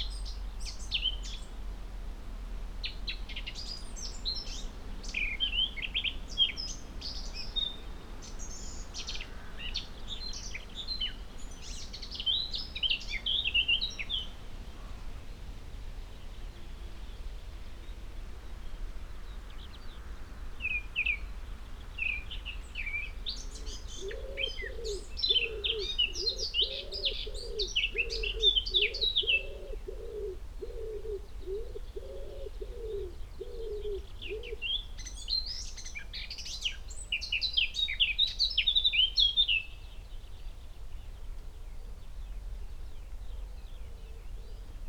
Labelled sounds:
Eurasian Blackcap (Sylvia atricapilla)
- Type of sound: song